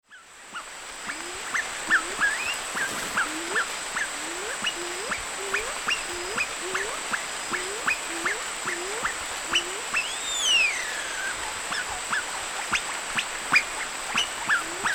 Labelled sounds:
Black Curassow (Crax alector)
- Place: Canopy Walkway, Iwokrama Reserve, Guyana
- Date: 2010-11-16
- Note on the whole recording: 4 very tame birds, together under the rain